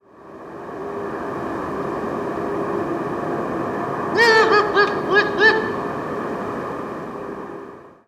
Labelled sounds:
Eurasian Eagle-Owl (Bubo bubo)
- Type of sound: call
- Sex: male
- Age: adult
- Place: Bielefeld, North Rhine-Westphalia, Germany
- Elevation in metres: 110
- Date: 2020-09-25 02:06
- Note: 'Devil´s cackles' of a Male during NocMig recording (Olympus LS-3 & Dodotronic Parabolic Dish)